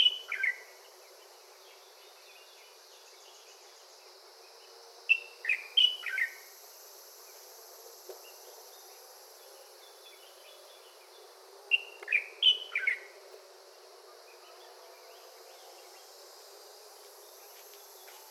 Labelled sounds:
Light-vented Bulbul (Pycnonotus sinensis)
- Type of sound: song